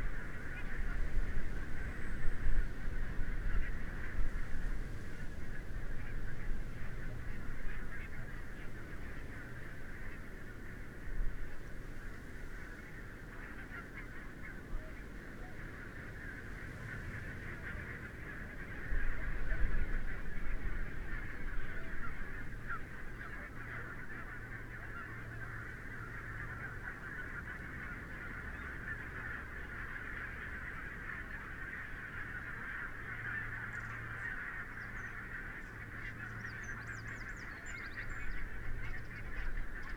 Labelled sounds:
Barnacle Goose (Branta leucopsis)